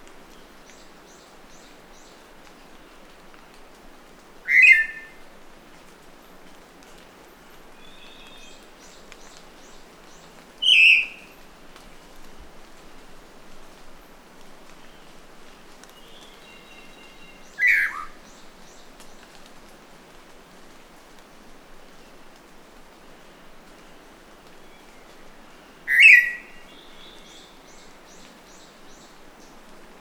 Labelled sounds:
Amami Thrush (Zoothera major)
- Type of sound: song